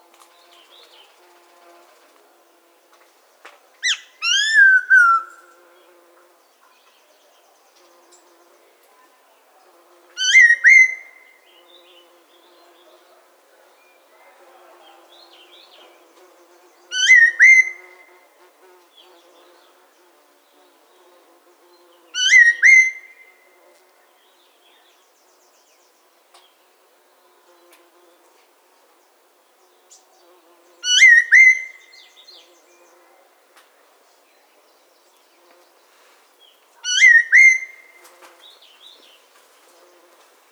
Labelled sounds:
Spotted Laughingthrush (Ianthocincla ocellata)
- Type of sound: song